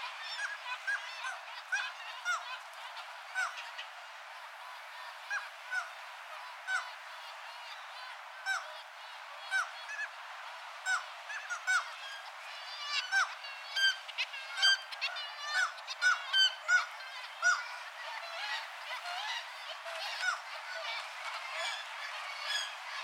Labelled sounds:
Black-legged Kittiwake (Rissa tridactyla)
- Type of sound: call